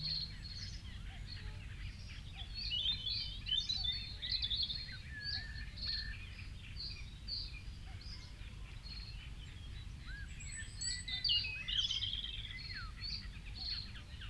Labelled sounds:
Eurasian Bittern (Botaurus stellaris)
- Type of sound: song